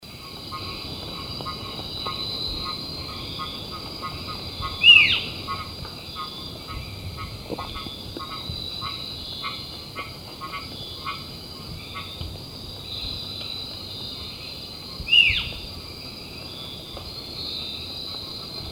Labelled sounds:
Olive-backed Woodcreeper (Xiphorhynchus triangularis)
- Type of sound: call
- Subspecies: triangularis
- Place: Morona-Santiago: w-slope Cord. de Cutucú, Ecuador
- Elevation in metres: 1575
- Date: 2002-08-17 18:25